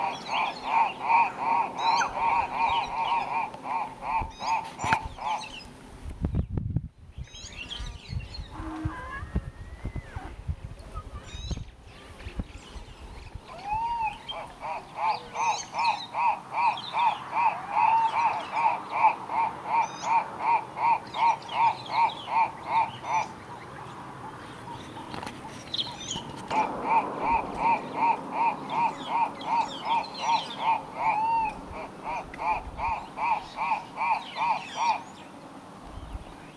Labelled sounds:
White-crested Turaco (Tauraco leucolophus)
- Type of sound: song
- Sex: male
- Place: West of Marigot Lake Baringo, Kenya
- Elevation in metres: 1000
- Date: 2023-04-10 11:30